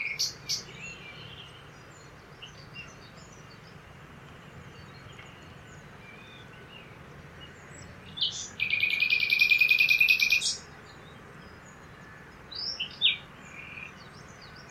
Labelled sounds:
Common Nightingale (Luscinia megarhynchos)
- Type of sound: song